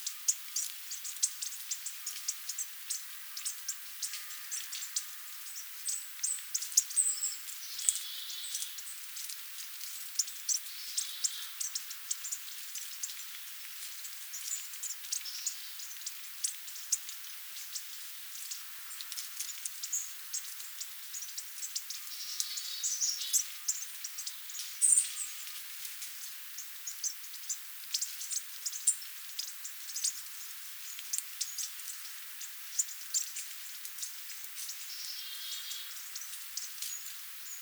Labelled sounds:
American Bushtit (Psaltriparus minimus)
- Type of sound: call